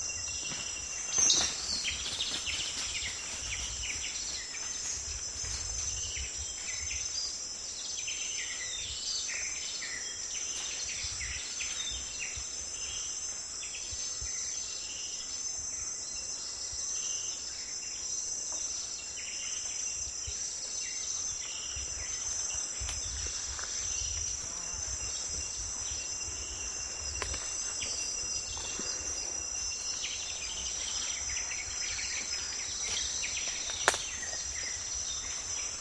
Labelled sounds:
White-breasted Guineafowl (Agelastes meleagrides)
- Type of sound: call
- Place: Parc National de la Forêt de Taï, Ivory Coast
- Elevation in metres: 130
- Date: 2018-04-15 09:00
- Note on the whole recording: Chirping calls coming from a group of about 20 birds, including juveniles